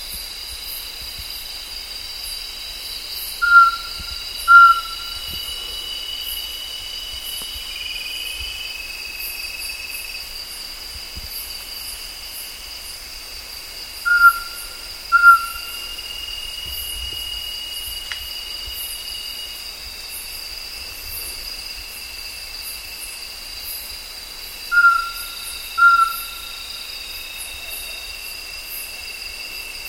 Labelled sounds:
Mountain Scops Owl (Otus spilocephalus)
- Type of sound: call
- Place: Fraser's Hill, Pahang, Malaysia
- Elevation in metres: 1200
- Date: 2014-07-29 04:30